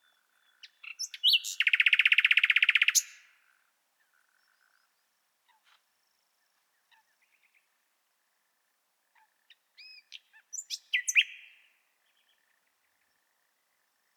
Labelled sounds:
Common Nightingale (Luscinia megarhynchos)
- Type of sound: song